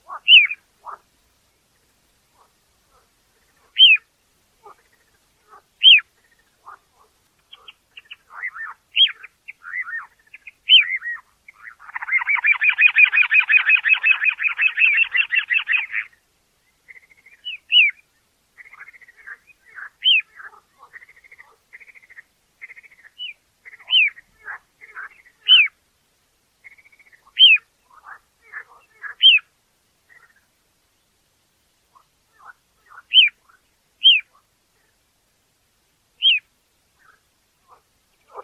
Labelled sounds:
Little Ringed Plover (Charadrius dubius)